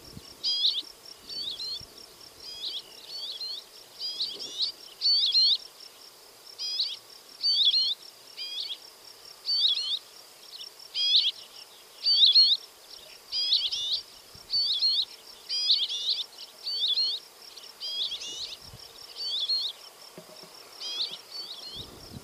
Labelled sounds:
Rock Sparrow (Petronia petronia)
- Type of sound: call
- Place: Arrondissement de Florac (near Vebron), Lozère, Occitanie, France
- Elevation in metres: 1100
- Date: 2023-05-04 09:00
- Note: Hameau de Gally